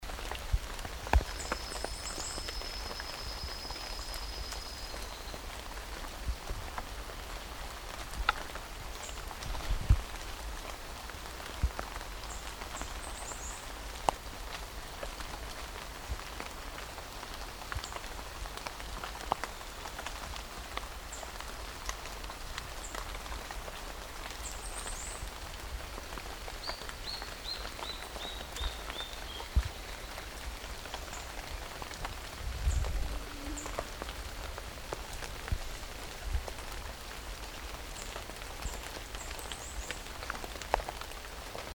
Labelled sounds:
Brown Tanager (Orchesticus abeillei)
- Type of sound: Song
- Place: Parque Nacional Itatiaia (Hotel Simon), Rio de Janeiro, Brazil
- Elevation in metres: 1080
- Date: 2004-02-24